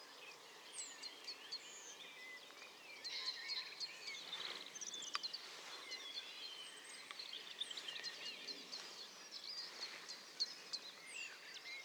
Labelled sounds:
Cirl Bunting (Emberiza cirlus)
- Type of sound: "sii", bird in hand, call
- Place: Moisson, Yvelines, Île-de-France, France
- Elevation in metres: 30
- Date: 2020-03-14 07:30
- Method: field recording, in the hand